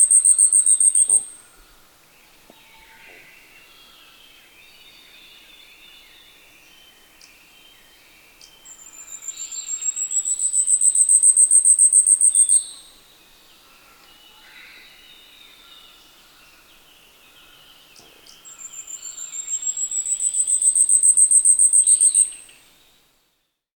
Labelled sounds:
Asian Stubtail (Urosphena squameiceps)
- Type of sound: song